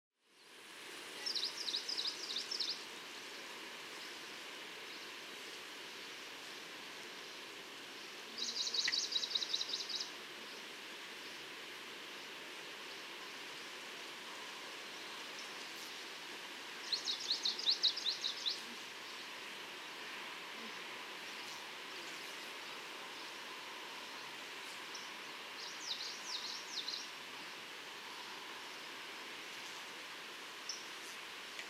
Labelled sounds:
Greenish Warbler (Phylloscopus trochiloides)
- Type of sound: song
- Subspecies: obscuratus
- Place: Beishan National Forest Park, Qinghai, China
- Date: 2019-07-06 10:30